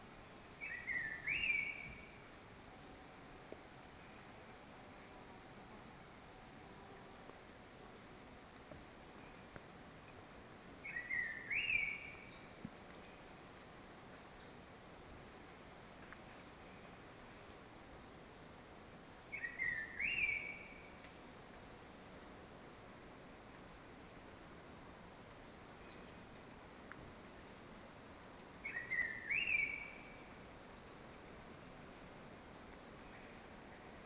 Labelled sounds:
Blue-backed Tanager (Cyanicterus cyanicterus)
- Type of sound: song
- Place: Km12, Piste de la Crique Dardanelles, Mana, French Guiana
- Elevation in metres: 72
- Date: 2012-12-17 10:30
- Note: Distance to mic. 30m. Directly overhead at top of dead tree. Associating with flock of 5 Red-biled Pied Tanagers and 15 Paradise Tanagers (but not always with flock). Six single or double notes, last one more distant after moving to live tree at c.40m. Exact location KM17